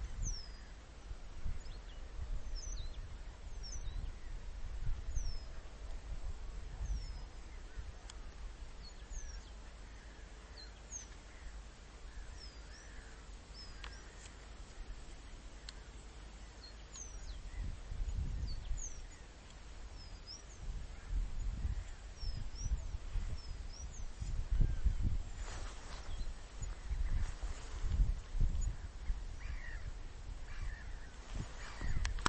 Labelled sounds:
Eurasian Penduline Tit (Remiz pendulinus)